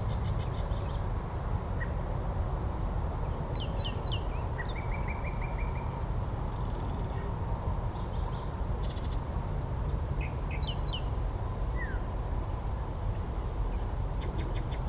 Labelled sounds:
Yellow-breasted Chat (Icteria virens)
- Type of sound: song